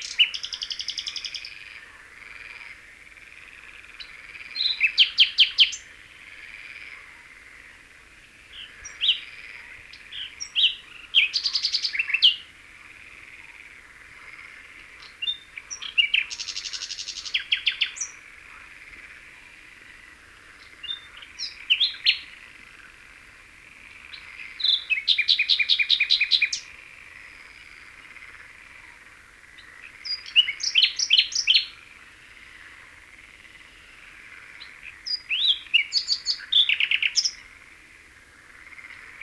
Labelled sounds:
Common Nightingale (Luscinia megarhynchos)
- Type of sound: song